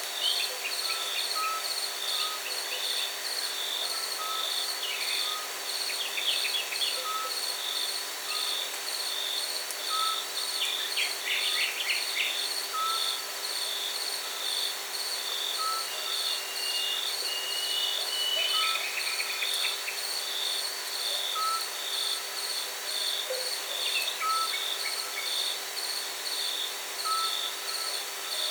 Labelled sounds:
Eurasian Scops Owl (Otus scops)
- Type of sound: song